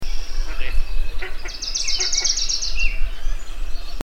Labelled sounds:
Wilson's Warbler (Cardellina pusilla)
- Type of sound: km south of Fishing Lake, SK song
- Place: Canada
- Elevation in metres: 3
- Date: 2013-05-17 08:11